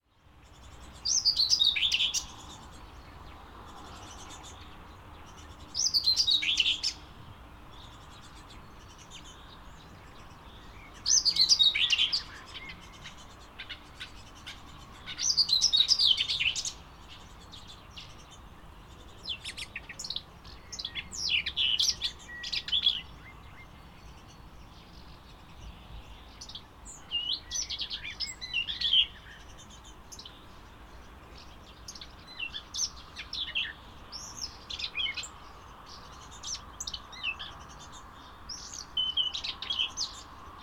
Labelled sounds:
Common Whitethroat (Curruca communis)
- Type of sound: song
- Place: Viraksaare, Paide Parish, Järva County, Estonia
- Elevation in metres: 70
- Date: 2013-06-16 07:00
- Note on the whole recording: Song type changes during the performance. Great Tit chicks in background